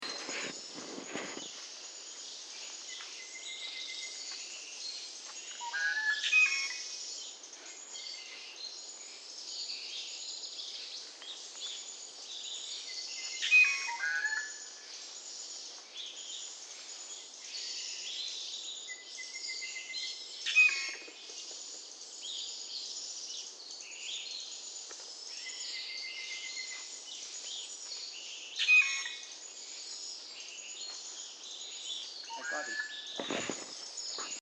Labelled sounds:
Grey Treepie (Dendrocitta formosae)
- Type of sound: call, song
- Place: KM37.5 Jeep Track, Doi Inthanon National Park, Thailand
- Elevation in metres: 1700
- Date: 2016-10-30 08:10
- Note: calling from top of tree along forest track